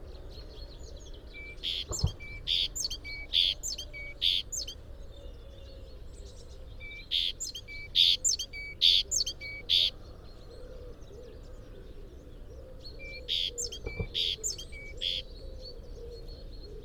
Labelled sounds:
Great Tit (Parus major)
- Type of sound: call